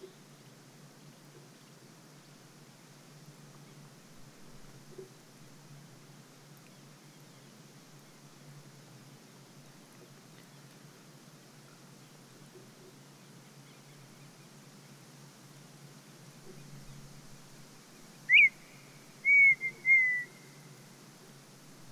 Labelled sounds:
Red-winged Tinamou (Rhynchotus rufescens)
- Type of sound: song